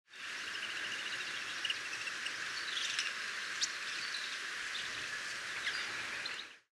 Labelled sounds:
Black-crested Finch (Lophospingus pusillus)
- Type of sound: call
- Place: San Jose de las Salinas, Córdoba, Argentina
- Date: 2013-10-25 09:00